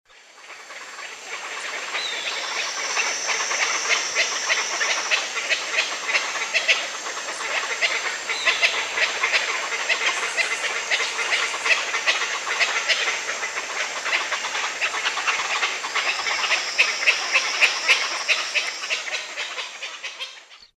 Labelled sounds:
Speckled Chachalaca (Ortalis guttata)
- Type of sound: alarm call
- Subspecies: guttata
- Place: Sucumbíos: 'La Selva Jungle Lodge', n bank Río Napo, Ecuador
- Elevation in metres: 220